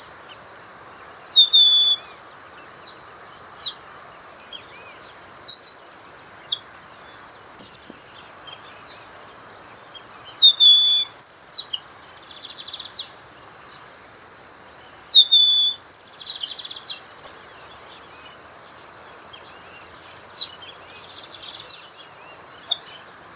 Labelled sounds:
Grassland Sparrow (Ammodramus humeralis)
- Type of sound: song
- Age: adult
- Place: Setor Samambaia, mata seca, perto da UFG-Agronomia, Goiânia-Goiás, Brazil
- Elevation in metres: 750
- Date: 2020-03-31 6:49